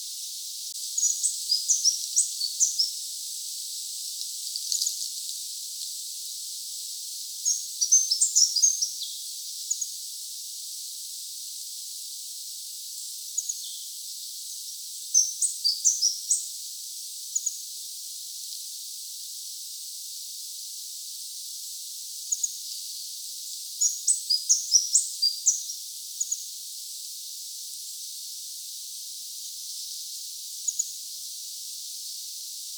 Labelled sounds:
Pemba White-eye (Zosterops vaughani)
- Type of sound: song
- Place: Pemba North, Ngezi Forest edge, Tanzania
- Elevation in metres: 35
- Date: 2021-01-17 11:03